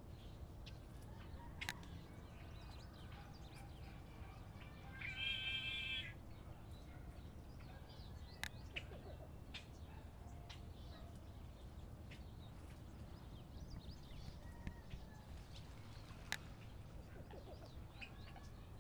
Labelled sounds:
Red-winged Blackbird (Agelaius phoeniceus)
- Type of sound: song